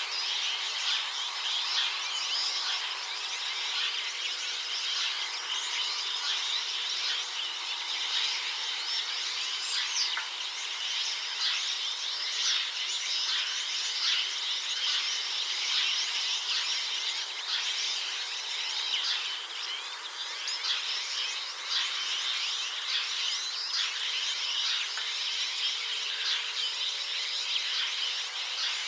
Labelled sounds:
Twite (Linaria flavirostris)